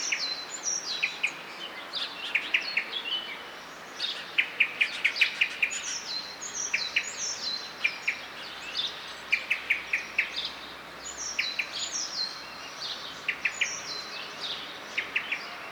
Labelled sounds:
Common Blackbird (Turdus merula)
- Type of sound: call